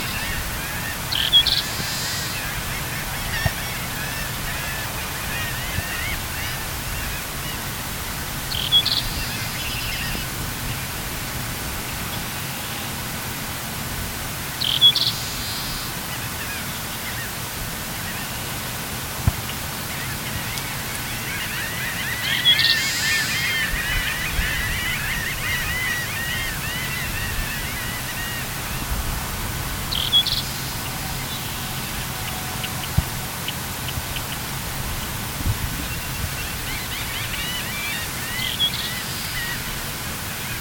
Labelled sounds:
Seaside Sparrow (Ammospiza maritima)
- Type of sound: song
- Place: South Amboy, Middlesex County, New Jersey, United States
- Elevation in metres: 0
- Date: 2020-05-22 08:30
- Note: Raritan Bay Waterfront Park